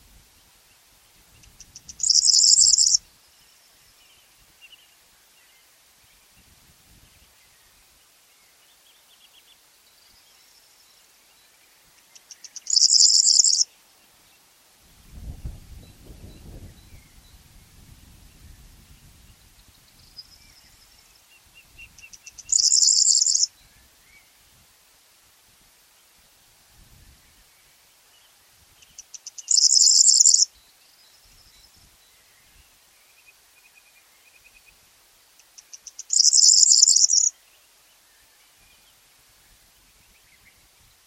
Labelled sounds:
Corn Bunting (Emberiza calandra)
- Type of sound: song